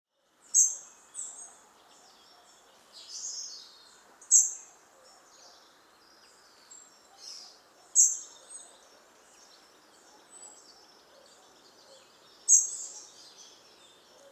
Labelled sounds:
European Robin (Erithacus rubecula)
- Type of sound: call
- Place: L'âne qui vole (near Cordes-sur-Ciel), Tarn, Occitanie, France
- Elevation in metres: 180
- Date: 2022-10-26 08:05
- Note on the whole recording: High-pass filtered. ls-14+ stereo clippy em272